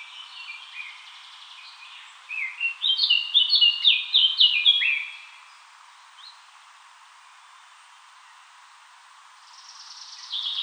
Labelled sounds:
Eurasian Blackcap (Sylvia atricapilla)
- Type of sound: song